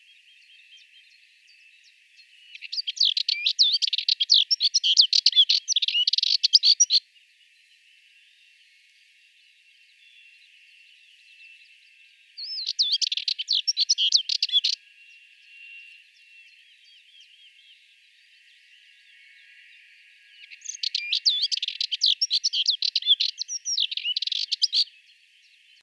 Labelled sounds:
Sardinian Warbler (Curruca melanocephala)
- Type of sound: song